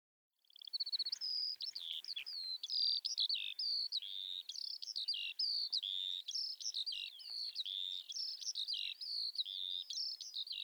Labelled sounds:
Eurasian Skylark (Alauda arvensis)
- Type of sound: song
- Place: Stange, Hedmark, Norway
- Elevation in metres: 150
- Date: 2016-05-08 06:46